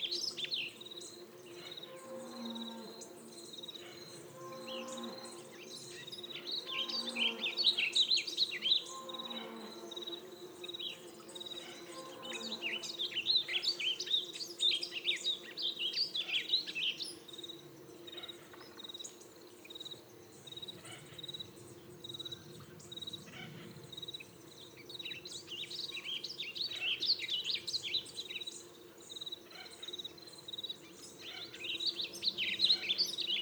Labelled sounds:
Warbling Vireo (Vireo gilvus)
- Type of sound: song